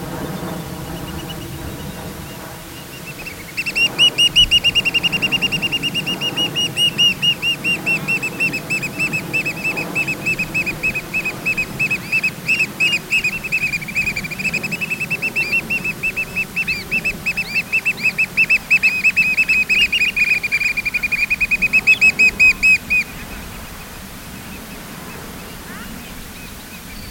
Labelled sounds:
American Oystercatcher (Haematopus palliatus)
- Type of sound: call
- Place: Sandy Hook, Monmouth Co., NJ, United States
- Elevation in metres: 0
- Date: 2020-07-24 08:00